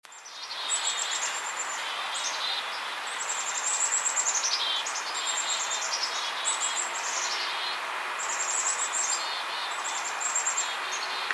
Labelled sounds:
Black-capped Chickadee (Poecile atricapillus)
- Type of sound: call
- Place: 2310 North Wygant Street, North Portland, Multnomah County, Oregon, United States
- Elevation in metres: 60
- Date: 2018-08-08 14:28